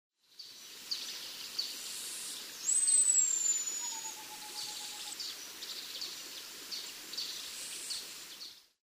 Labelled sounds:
Barred Fruiteater (Pipreola arcuata)
- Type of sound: call
- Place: Chamicero del Perijá Proaves Reserve, Cesar, Colombia
- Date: 2021-11-12 05:15